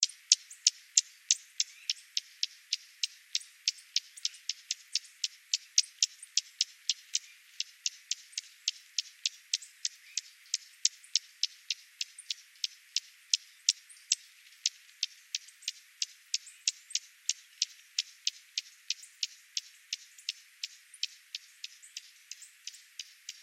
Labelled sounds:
Patagonian Sierra Finch (Phrygilus patagonicus)
- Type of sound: call
- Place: Torres del Paine, XII Region, Chile
- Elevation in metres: 90
- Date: 2015-04-13 09:30